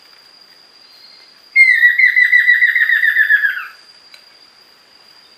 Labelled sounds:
Buff-throated Woodcreeper (Xiphorhynchus guttatus)
- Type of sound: call
- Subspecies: guttatoides
- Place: Taquaral de Goiás, Taquaral de Goiás, Goiás, Brazil
- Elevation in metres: 750
- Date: 2021-12-17 6:22